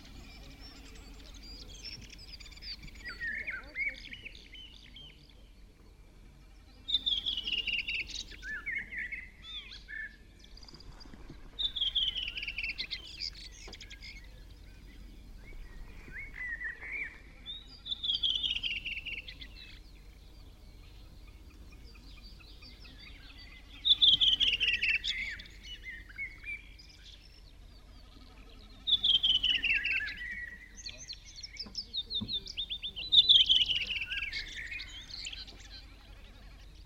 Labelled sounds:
Redwing (Turdus iliacus)
- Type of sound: song